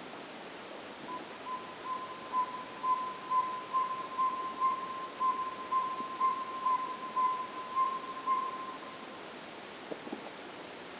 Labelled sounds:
Northern Saw-whet Owl (Aegolius acadicus)
- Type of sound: song